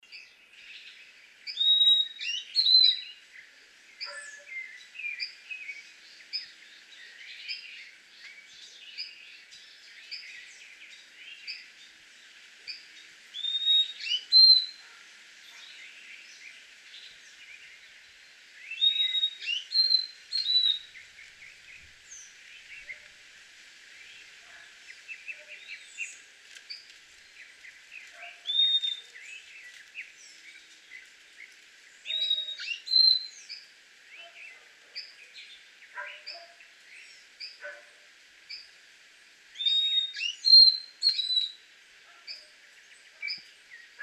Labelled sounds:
Southern Beardless Tyrannulet (Camptostoma obsoletum)
- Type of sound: song
- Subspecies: napaeum
- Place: Remire-Montjoly, Cayenne, Cayenne, French Guiana
- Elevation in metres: 10
- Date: 2015-02-12 16:39
- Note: Bird not seen. Identification by two friends who already heard this unusual song